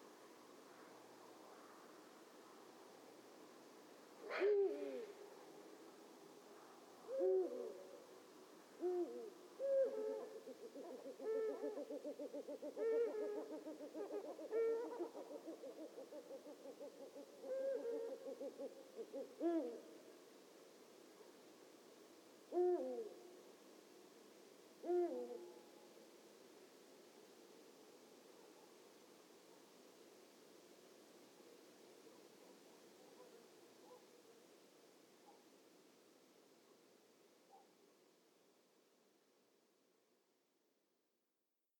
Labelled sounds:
Eurasian Eagle-Owl (Bubo bubo)
- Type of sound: song